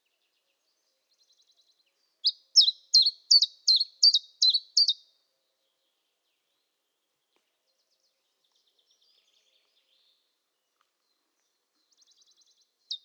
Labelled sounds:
Iberian Chiffchaff (Phylloscopus ibericus)
- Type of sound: song